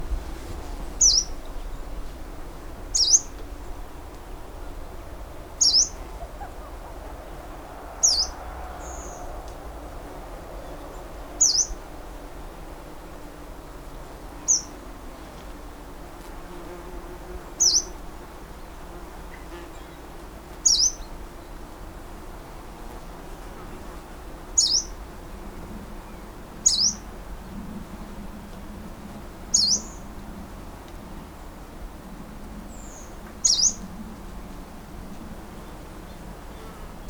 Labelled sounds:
Yellow-browed Warbler (Phylloscopus inornatus)
- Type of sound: call
- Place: Shooters Pool, Lower Moors, Isles of Scilly, England, United Kingdom
- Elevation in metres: 6
- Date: 2017-10-27 14:30
- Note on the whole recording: Bird calling from Rusty Willow bushes (Salix sp). Recording unedited except for trimming endpoints and normalizing to -3dB